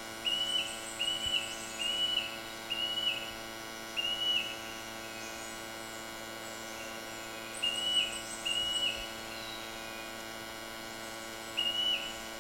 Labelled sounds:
White-eared Tailorbird (Orthotomus cinereiceps)
- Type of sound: song